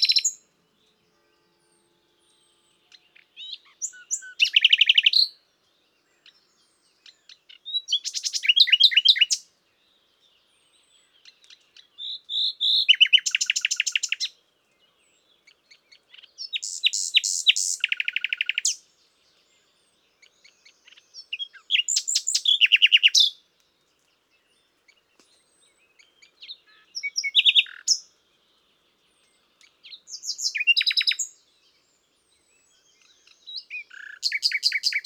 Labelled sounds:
Common Nightingale (Luscinia megarhynchos)
- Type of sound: song